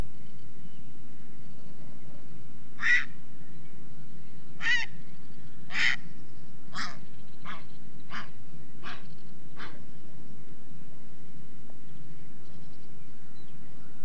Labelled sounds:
Grey Heron (Ardea cinerea)
- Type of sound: nocturnal flight call
- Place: Tacumshane, Wexford, County Wexford, Ireland
- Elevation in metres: 0
- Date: 2022-05-27 02:00